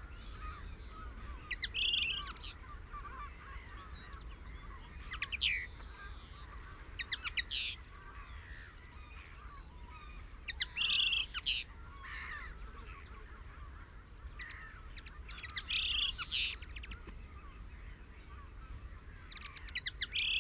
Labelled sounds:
Common Linnet (Linaria cannabina)